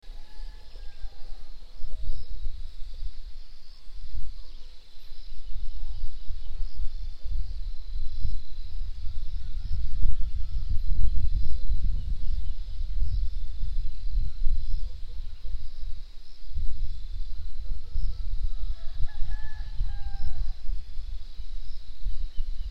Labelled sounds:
Strong-billed Woodcreeper (Xiphocolaptes promeropirhynchus)
- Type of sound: song
- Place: Plataforma, San Martin, Peru
- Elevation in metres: 1600
- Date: 2019-06-27 06:04
- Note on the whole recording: Recording not modified. Best song audible between 00:23 and 00:26. The site is the small village Flor de Café. This woodcreeper is said to appear every morning in stands of tall trees behind the wooden huts. It perched halfway the trunks, hardly fed, sings, and disappeared into the forest. It is said that this is an odd, possible a 'new' woodcreeper, but to me it looked like a Strong-billed